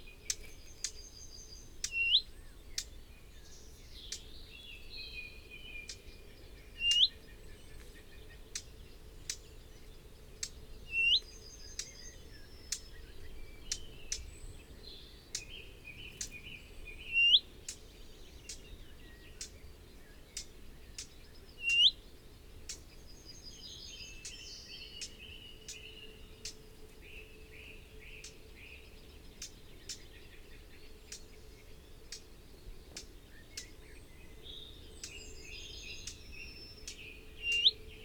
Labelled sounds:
Willow Warbler (Phylloscopus trochilus)
- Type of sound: call